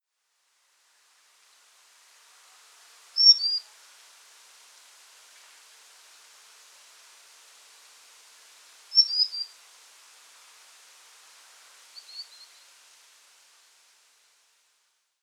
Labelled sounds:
Common Sandpiper (Actitis hypoleucos)
- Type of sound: flight call, nocturnal flight call
- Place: Arnhem, Arnhem, Gelderland, Netherlands
- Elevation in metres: 10
- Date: 2019-07-28 02:30